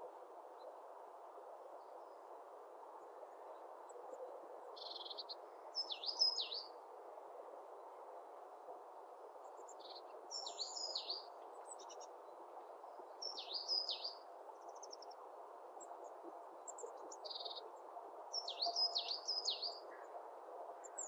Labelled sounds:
Coal Tit (Periparus ater)
- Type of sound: song